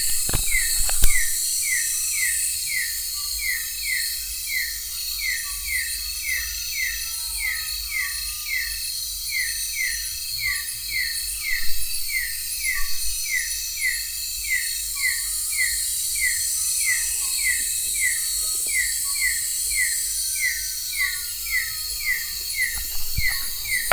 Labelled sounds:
Blyth's Frogmouth (Batrachostomus affinis)
- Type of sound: song
- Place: Jalan Mungkom, Brunei
- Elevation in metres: 20
- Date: 2019-03-27 19:00